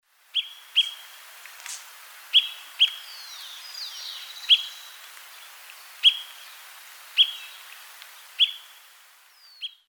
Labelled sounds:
Smoke-colored Pewee (Contopus fumigatus)
- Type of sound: call
- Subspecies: ardosiacus
- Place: Napo: 'Cabañas San Isidro', 1-2 km SW Cosanga, Ecuador
- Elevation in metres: 2050